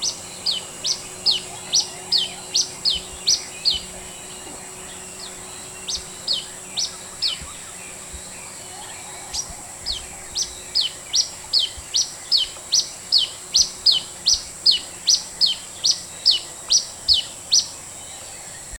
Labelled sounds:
Brown-throated Sunbird (Anthreptes malacensis)
- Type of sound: song